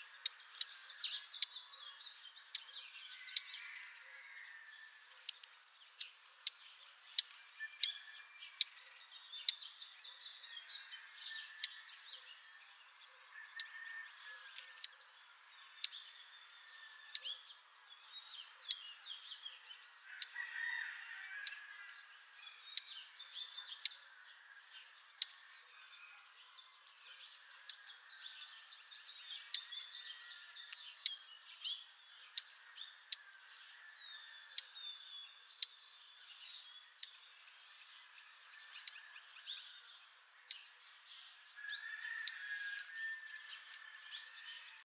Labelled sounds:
MacGillivray's Warbler (Geothlypis tolmiei)
- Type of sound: call